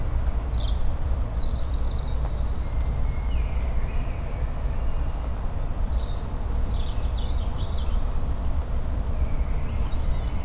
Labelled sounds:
European Robin (Erithacus rubecula)
- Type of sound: song
- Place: Dziki Park Angielski na Gocławiu (near Warszawa), Warszawa, Mazowieckie, Poland
- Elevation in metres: 80
- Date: 2024-03-22 07:30
- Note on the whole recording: Morning, town park